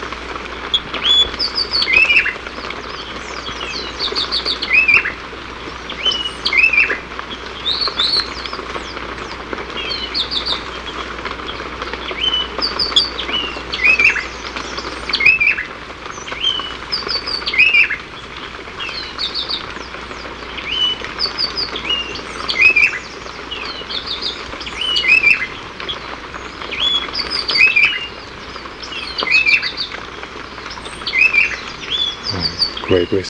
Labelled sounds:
Orange-bellied Euphonia (Euphonia xanthogaster)
- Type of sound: dawn song